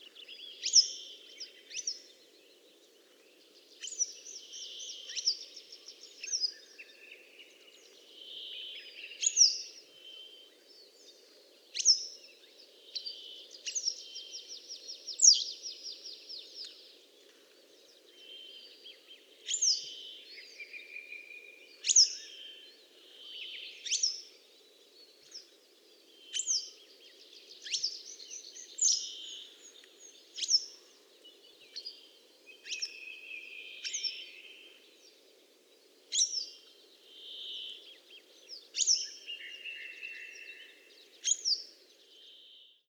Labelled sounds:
Western Yellow Wagtail (Motacilla flava)
- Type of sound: song